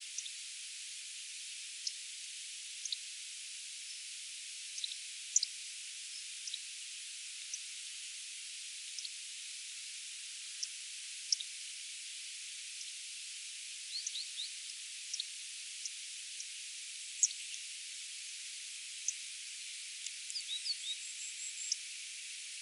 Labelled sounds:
Yellowhammer (Emberiza citrinella)
- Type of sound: flight call
- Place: Augsburg, Siebentischwald, east Siebenbrunner Quellflur, Germany
- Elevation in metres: 500
- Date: 2014-11-01 09:30
- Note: in mixed forest - at a poor 'high-vegetation' area